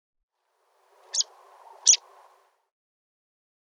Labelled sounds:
Sprague's Pipit (Anthus spragueii)
- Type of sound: call
- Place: Brady, McCulloch County, Texas, United States
- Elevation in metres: 550
- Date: 2015-12-15 02:00
- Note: Bird seen and heard several times prior. Went back to the same area with recording equipment and began tromping in hopes of flushing the bird. After 30 min or so of it with no luck I decided to use playback do try and lure towards my location. Played the flight song several times in conjunction with the call. After about 5 min I began to walk back towards my vehicle and after two steps the bird flushed. I was able to track its flight and walked towards where it landed. I was able to get a few diagnostic photos and record its call after being flushed